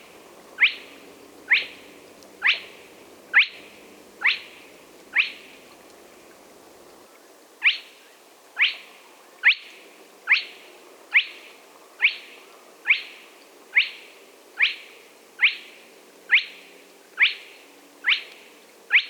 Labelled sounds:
Spotted Crake (Porzana porzana)
- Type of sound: song